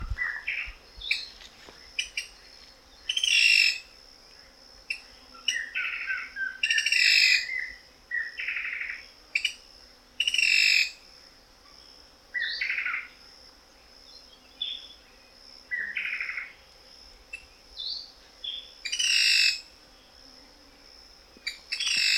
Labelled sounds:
Snethlage's Tody-Tyrant (Hemitriccus minor)
- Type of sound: call, song
- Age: adult
- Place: Ass. San Luis, San Ignacio, José Miguel de Velasco, Santa Cruz Department, Bolivia
- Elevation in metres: 220
- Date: 2020-10-28 05:53
- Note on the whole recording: some noise suppression